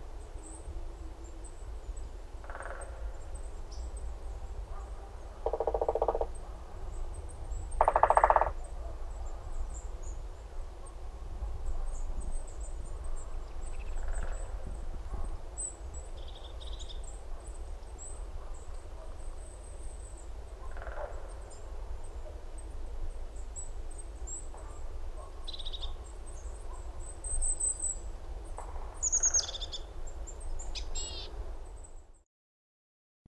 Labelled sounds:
Great Spotted Woodpecker (Dendrocopos major)